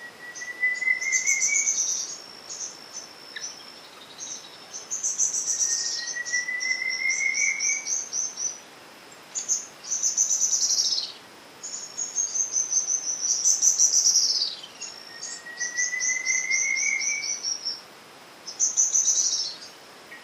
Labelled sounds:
Pallid Spinetail (Cranioleuca pallida)